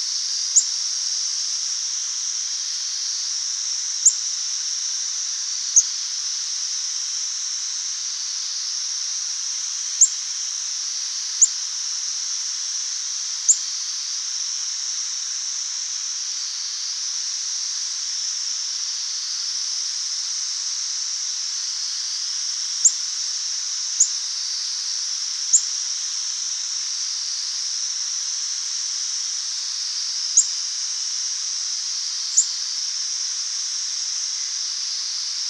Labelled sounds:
Ashy-throated Warbler (Phylloscopus maculipennis)
- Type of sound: call